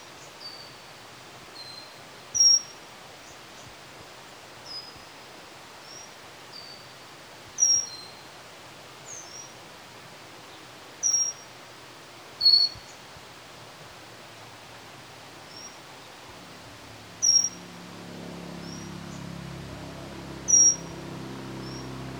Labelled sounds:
Pygmy Cupwing (Pnoepyga pusilla)